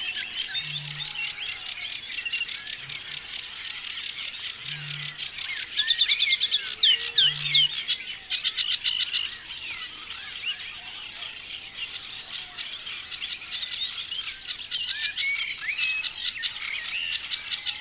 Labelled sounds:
Sedge Warbler (Acrocephalus schoenobaenus)